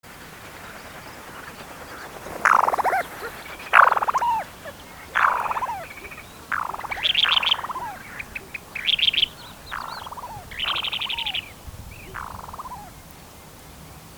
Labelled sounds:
Black-bellied Sandgrouse (Pterocles orientalis)
- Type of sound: flight call
- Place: Karaulbazar District, Bukhara Province, Uzbekistan
- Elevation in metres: 220
- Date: 2014-05-08 06:00